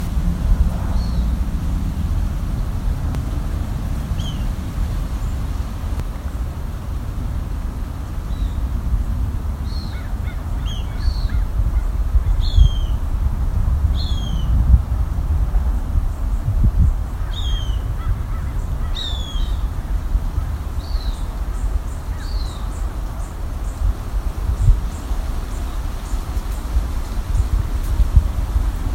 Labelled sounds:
Cooper's Hawk (Accipiter cooperii)
- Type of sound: begging call
- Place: Laurelwood Park, San Mateo County, California, United States
- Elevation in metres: 100
- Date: 2019-07-21 05:00
- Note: Amplified audio and removed some of the intervals between calls. Recording of bird calls around oak trees. I had a glimpse of a couple small gray birds, one was hopping quickly from branch to branch and occasionally splaying its tail, which reminded me of a blue-gray gnatcatcher. We had also seen a hutton's vireo in the area earlier